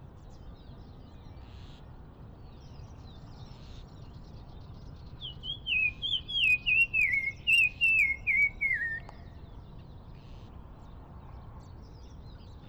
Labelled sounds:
Black-crowned Tchagra (Tchagra senegalus)
- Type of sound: call, song
- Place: Oued Massa, Morocco
- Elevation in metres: 10
- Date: 2024-03-04 08:30
- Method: in the hand